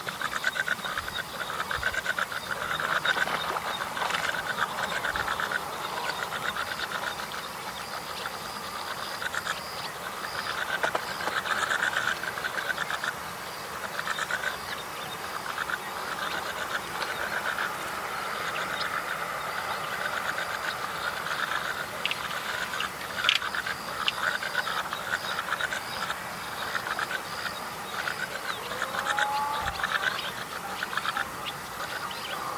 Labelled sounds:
Cape Shoveler (Spatula smithii)
- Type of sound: call
- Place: Grahamstown, Western District, Eastern Cape, South Africa
- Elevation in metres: 600
- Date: 2015-11-27 05:30
- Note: A lot of shovelers swimming on a sewage pond in cool rainy weather late in the afternoon in late spring